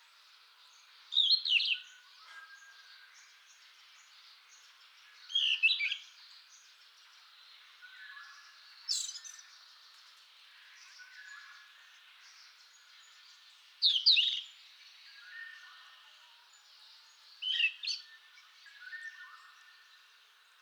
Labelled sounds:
Yellow-rumped Flycatcher (Ficedula zanthopygia)
- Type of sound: song